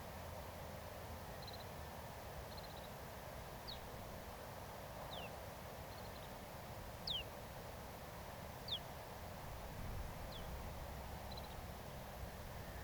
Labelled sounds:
Snow Bunting (Plectrophenax nivalis)
- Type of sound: flight call, nocturnal flight call
- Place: Marki, powiat wołomiński, mazowieckie, Poland
- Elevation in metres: 80
- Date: 2021-11-13 06:00